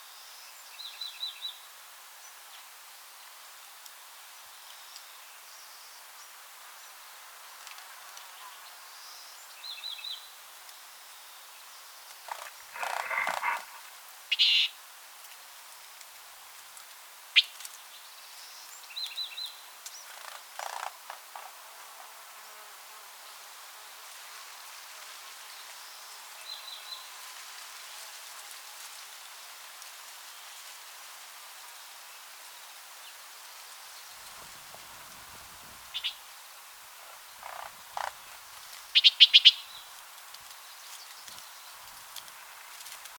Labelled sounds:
Bewick's Wren (Thryomanes bewickii)
- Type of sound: call